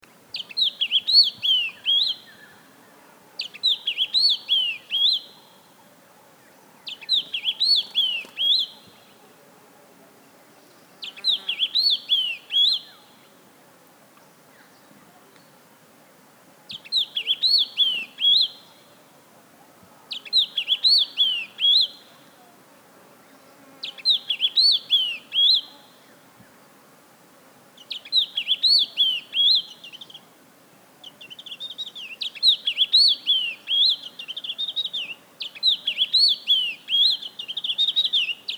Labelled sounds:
Red-capped Crombec (Sylvietta ruficapilla)
- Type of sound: song
- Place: Dzalanyama Forest Reserve, southern access road, Central Region, Malawi
- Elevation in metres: 1200
- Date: 2015-11-26 06:39